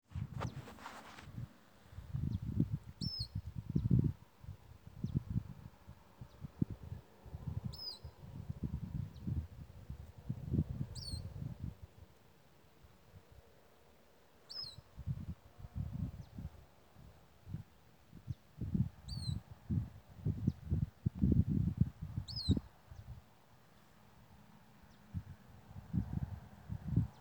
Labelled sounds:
Black-throated Thistletail (Asthenes harterti)
- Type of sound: song
- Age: adult
- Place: Colomi, Chapare, Departamento de Cochabamba, Bolivia
- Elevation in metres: 3300
- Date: 2019-08-02 10:42